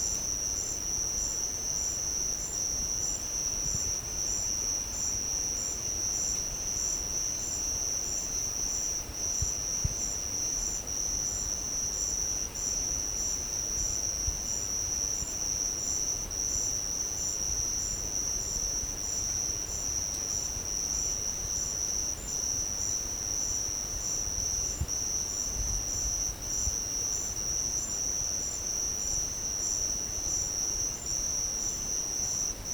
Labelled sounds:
Great Horned Owl (Bubo virginianus)
- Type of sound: song